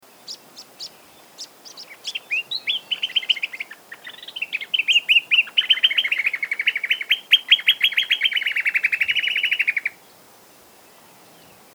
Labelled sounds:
Banded Parisoma (Curruca boehmi)
- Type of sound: song
- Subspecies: boehmi
- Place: Road past Engikaret, Monduli, Arusha Region, Tanzania
- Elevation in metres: 1400
- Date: 2017-11-13 08:56